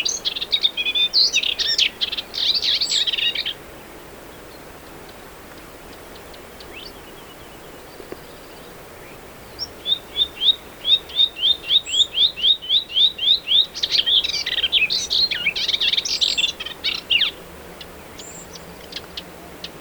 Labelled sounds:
Melodious Warbler (Hippolais polyglotta)
- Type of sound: song